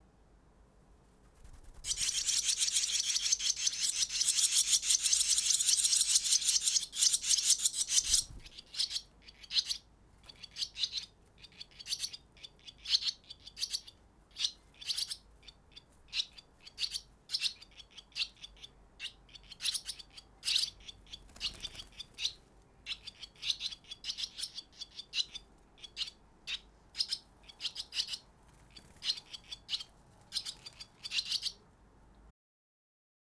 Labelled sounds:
Barn Swallow (Hirundo rustica)
- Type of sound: begging call
- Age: juvenile
- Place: Great Britain (near Hessay), York, England, United Kingdom
- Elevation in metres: 20
- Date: 2020-07-09 06:00
- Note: 3 recently fledged young, close begging and calls at rest